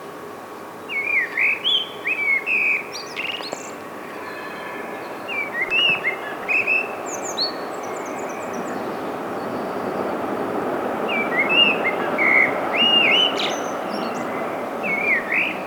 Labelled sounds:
Common Blackbird (Turdus merula)
- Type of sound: song
- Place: Sablon, Bruxelles, Belgium
- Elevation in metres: 60
- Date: 2015-04-20 06:00
- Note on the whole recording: Bird was perched at the top of a tree in a rooftop garden in the city centre. Trams audible in the background